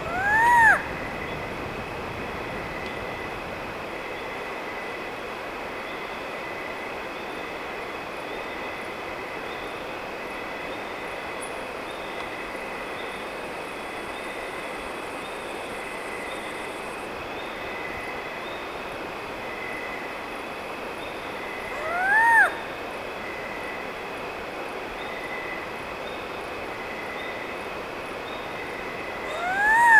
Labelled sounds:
Black-banded Owl (Strix huhula)
- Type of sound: call